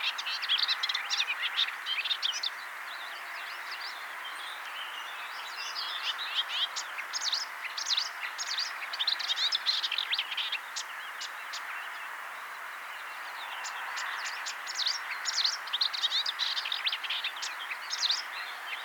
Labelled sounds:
Melodious Warbler (Hippolais polyglotta)
- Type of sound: song